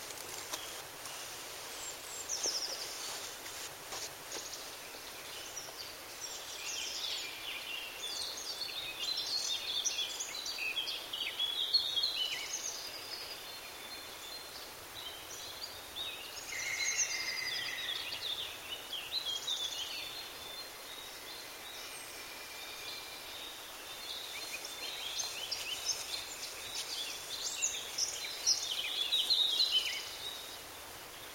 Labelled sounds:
Eurasian Blackcap (Sylvia atricapilla)
- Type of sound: song